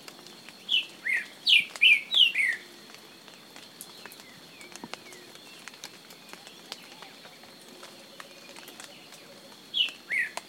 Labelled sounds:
Streaked Saltator (Saltator striatipectus)
- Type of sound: song